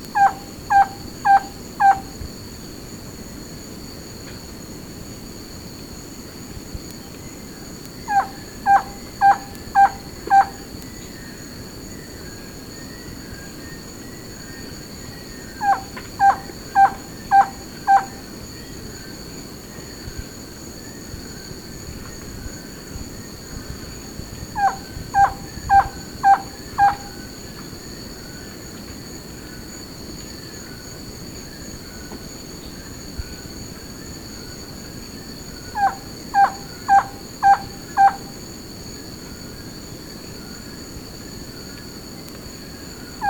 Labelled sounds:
White-lored Antpitta (Hylopezus fulviventris)
- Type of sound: song